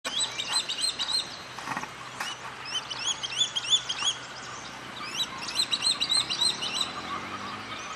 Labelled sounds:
Swallow-tailed Kite (Elanoides forficatus)
- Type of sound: song
- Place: Viçosa, Minas Gerais, Brazil
- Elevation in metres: 800
- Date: 2011-09-25 11:30